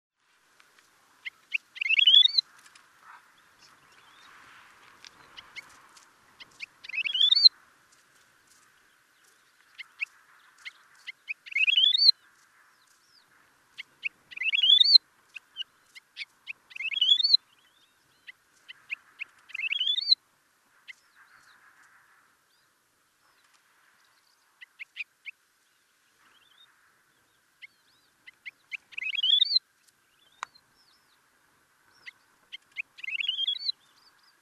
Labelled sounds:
Large-billed Lark (Galerida magnirostris)
- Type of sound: song
- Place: Sani Pass road, Lesotho
- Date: 2014-10-28 14:00